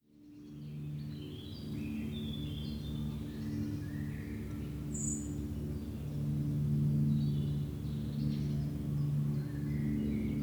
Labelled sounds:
Common Blackbird (Turdus merula)
- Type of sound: call
- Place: Naturpark Stromberg-Heuchelberg, Baden-Württemberg, Germany
- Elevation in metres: 400
- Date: 2020-05-03 15:16
- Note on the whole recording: High-pitched social call. Unattended recording from frequently used forest track in mixed forest. Equipment: Sony PCM-D100. Extract of XC628139. Not exact location